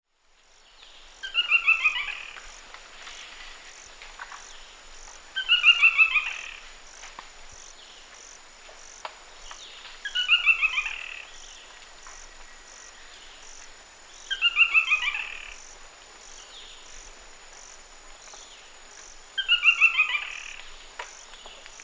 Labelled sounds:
Buff-throated Foliage-gleaner (Automolus ochrolaemus)
- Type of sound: canto
- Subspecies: ochrolaemus
- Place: Tabajara - Trilha aberta - ME do Machado, Brazil
- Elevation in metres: 90
- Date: 2018-07-05 10:00